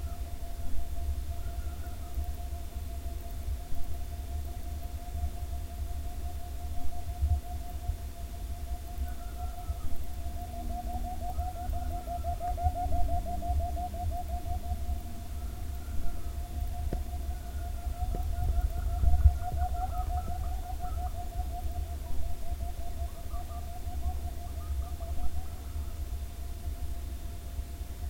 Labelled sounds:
Boreal Owl (Aegolius funereus)
- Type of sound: subsong